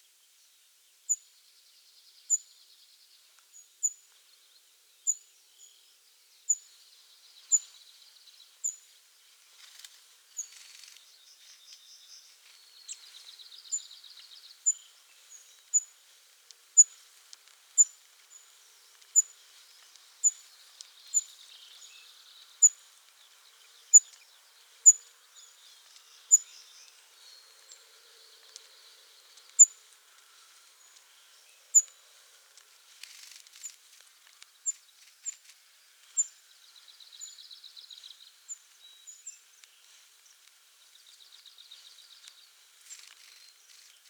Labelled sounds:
Olive-backed Pipit (Anthus hodgsoni)
- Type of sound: alarm call
- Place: Kabansky District, Buryatiya Republits, Russian Federation
- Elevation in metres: 460
- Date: 2019-06-22 05:00